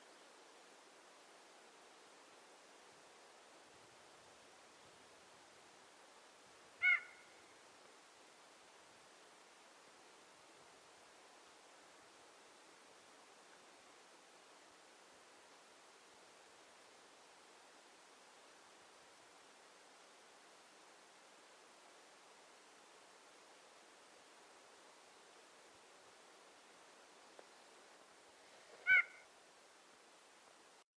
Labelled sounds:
White-breasted Nuthatch (Sitta carolinensis)
- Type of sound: call